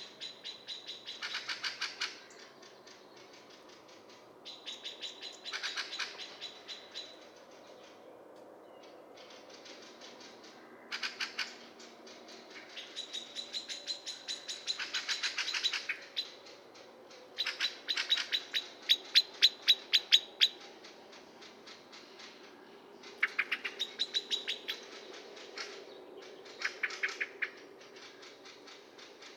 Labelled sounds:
Fieldfare (Turdus pilaris)
- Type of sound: alarm call